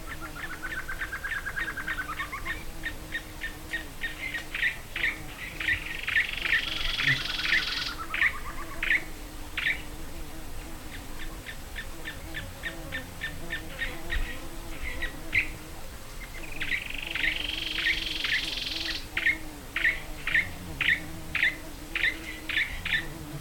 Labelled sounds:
Southern White-fringed Antwren (Formicivora grisea)